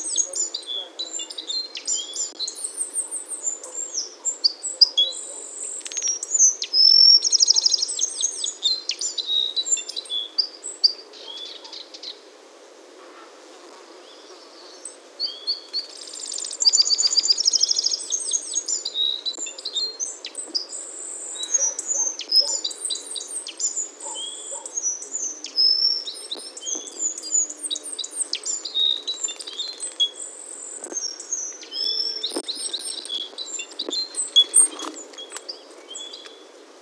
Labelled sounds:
Corsican Finch (Carduelis corsicana)